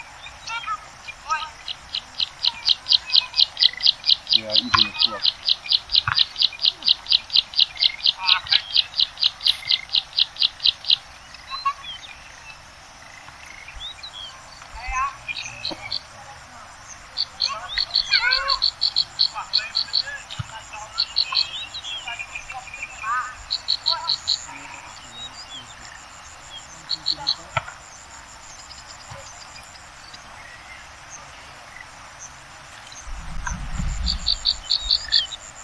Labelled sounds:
Plain Prinia (Prinia inornata)
- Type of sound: call
- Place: Kratie, Cambodia
- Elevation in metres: 10
- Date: 2015-02-10 09:00